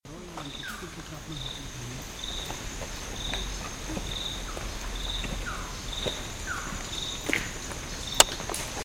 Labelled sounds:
Malabar Trogon (Harpactes fasciatus)
- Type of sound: call
- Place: Durga Reserve Forest, India
- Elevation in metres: 200
- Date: 2012-10-07 17:00